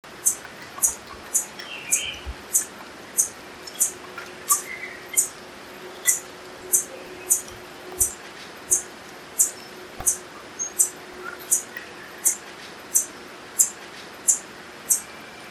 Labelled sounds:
Black Jacobin (Florisuga fusca)
- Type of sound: song
- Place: Sede campestre da ADUFG, Hidrolândia, Goiás, Brazil
- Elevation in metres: 750
- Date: 2017-08-03 09:21